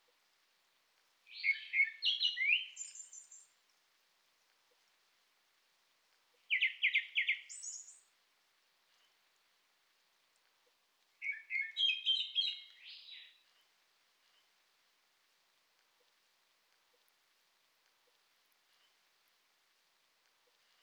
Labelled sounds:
Japanese Thrush (Turdus cardis)
- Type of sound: song